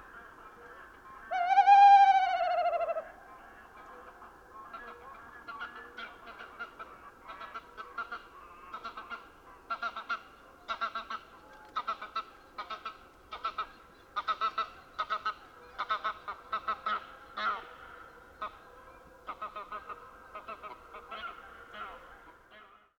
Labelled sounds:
Tawny Owl (Strix aluco)
- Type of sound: song